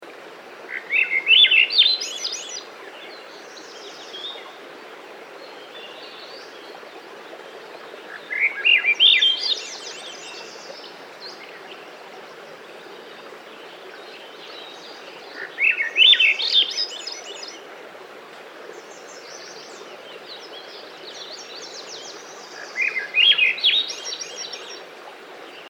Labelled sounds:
Swainson's Thrush (Catharus ustulatus)
- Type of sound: song
- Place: Mink Creek Road, Bannock County, Idaho, United States
- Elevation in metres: 1500
- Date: 2015-06-08 07:07